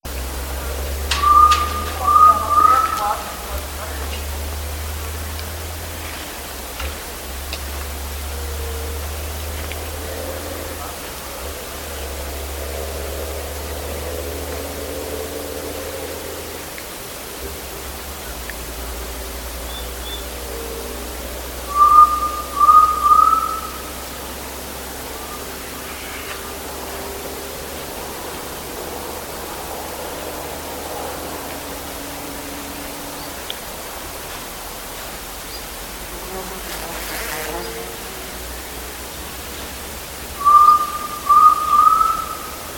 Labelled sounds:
Undulated Tinamou (Crypturellus undulatus)
- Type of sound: song
- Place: Rosário Oeste, Mato Grosso, Brazil
- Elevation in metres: 200
- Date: 2013-07-29 17:00